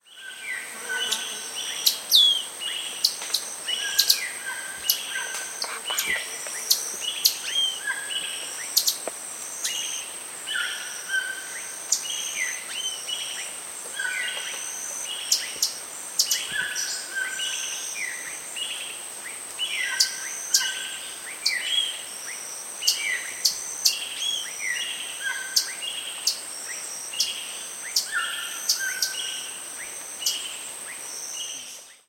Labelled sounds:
Black-throated Antbird (Myrmophylax atrothorax)
- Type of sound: alarm call
- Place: Roura, Beauséjour, French Guiana
- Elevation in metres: 110
- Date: 2019-09-28 15:00